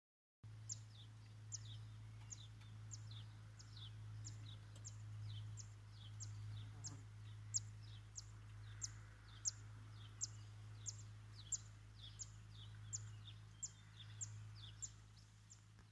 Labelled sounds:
Zitting Cisticola (Cisticola juncidis)
- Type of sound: flight call
- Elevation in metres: 300
- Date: 2020-06-24 16:00